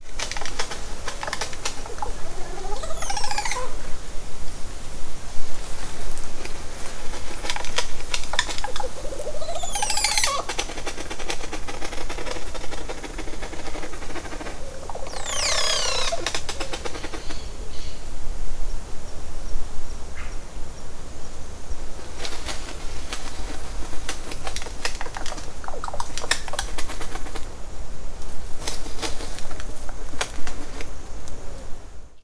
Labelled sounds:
Crested Oropendola (Psarocolius decumanus)
- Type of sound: call, song
- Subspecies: maculosus
- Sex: male
- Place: Ituzaingó, Corrientes, Argentina
- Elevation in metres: 90
- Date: 2015-06-28 13:00
- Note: Un individuo manifestándose insistentemente en estrato alto, borde de selva marginal del río Paraná. Balanceo caudal hacia arriba mientras vocaliza y fuerte aleteo produciendo un ruido intenso (música instrumental-Sick,1997)